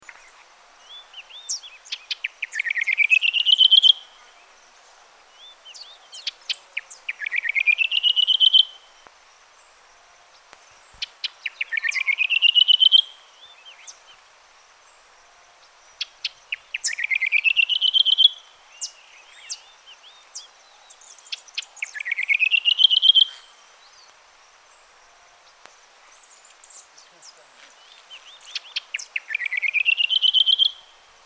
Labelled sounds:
African Yellow Warbler (Iduna natalensis)
- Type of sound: song
- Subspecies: natalensis
- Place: Malawi - Luwawa Forest Lodge area, Mzimba, Northern Region, Malawi
- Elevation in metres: 1600
- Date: 2015-11-28 10:53